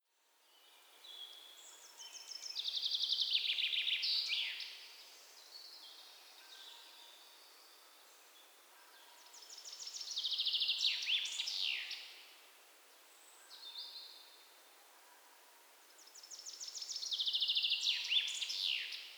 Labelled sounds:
Common Chaffinch (Fringilla coelebs)
- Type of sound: song
- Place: Tychy, Mikołów County, śląskie, Poland
- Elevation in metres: 300
- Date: 2020-06-30 20:35
- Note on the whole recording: Beech forest, high pass filter 1500 Hz 6 dB, ZOOM H1n